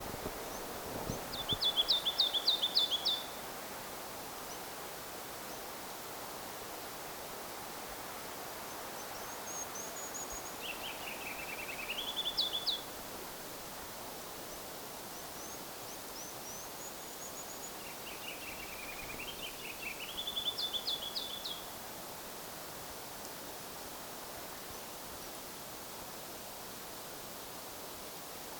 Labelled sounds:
Ruby-crowned Kinglet (Corthylio calendula)
- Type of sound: song
- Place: Kings Hill Area, Little Belts, Lewis and Clark National Forest, Cascade County, Montana, United States
- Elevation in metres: 2300
- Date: 2017-05-06 13:48